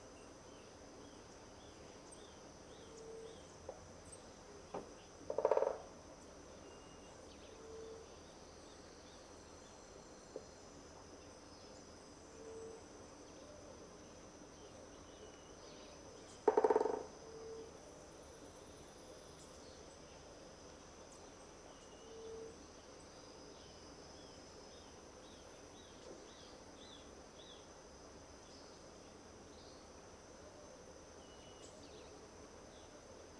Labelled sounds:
Guayaquil Woodpecker (Campephilus gayaquilensis)